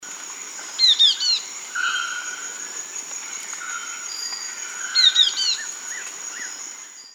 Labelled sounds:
Band-tailed Antwren (Myrmotherula urosticta)
- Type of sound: call
- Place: Camamu, BA. Near Orojó, Brazil
- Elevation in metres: 50
- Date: 2001-11-04 05:34
- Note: Near Orojó. Humid forest